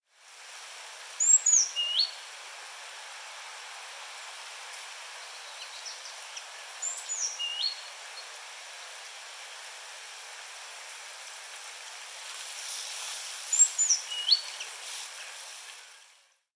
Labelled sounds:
Great Tit (Parus major)
- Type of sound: song
- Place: Fulufjället Njupeskär, Älvdalen Municipality, Dalarnas län, Sweden
- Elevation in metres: 700
- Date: 2022-05-31 14:30